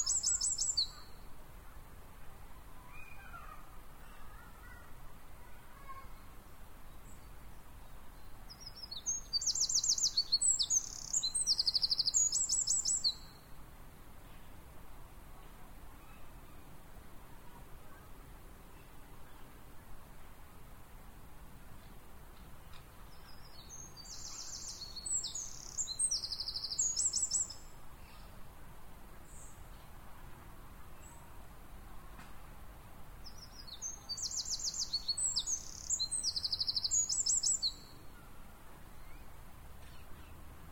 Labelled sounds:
Eurasian Wren (Troglodytes troglodytes)
- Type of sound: song